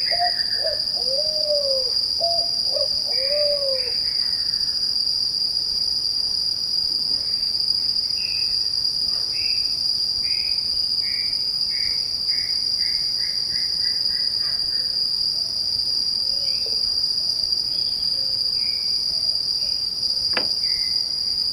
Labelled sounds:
Tataupa Tinamou (Crypturellus tataupa)